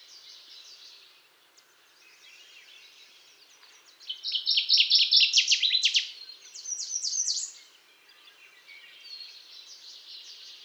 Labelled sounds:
Northern Waterthrush (Parkesia noveboracensis)
- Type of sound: song